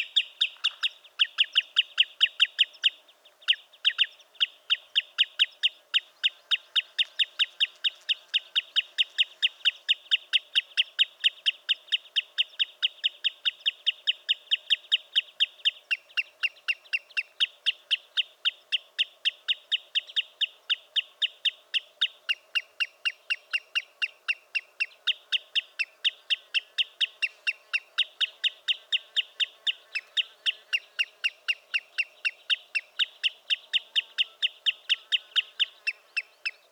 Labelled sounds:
Wood Sandpiper (Tringa glareola)